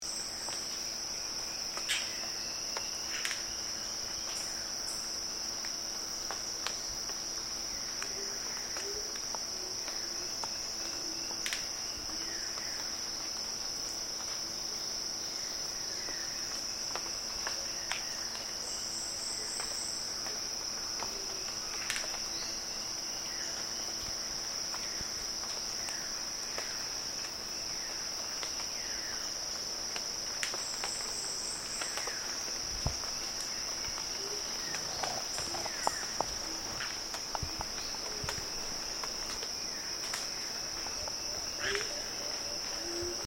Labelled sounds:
Wattled Broadbill (Sarcophanops steerii)
- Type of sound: call
- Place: Mindanao; Zamboanga, Pasonanca Watershed Reserve, Sitio Canucutan, intake, Philippines
- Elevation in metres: 50
- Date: 2009-12-14
- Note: Previously published on AVoCet as AV10922. Certainty: 100%. ID determined by: seen. GPS: recordist's estimate